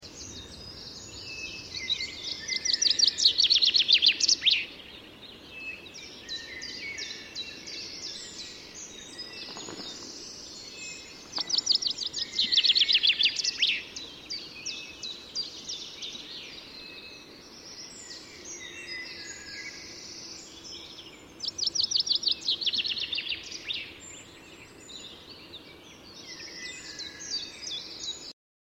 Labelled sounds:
Common Chaffinch (Fringilla coelebs)
- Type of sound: song
- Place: Chamrousse, Isère, Auvergne-Rhône-Alpes, France
- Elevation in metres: 1600
- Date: 2019-06-10 06:00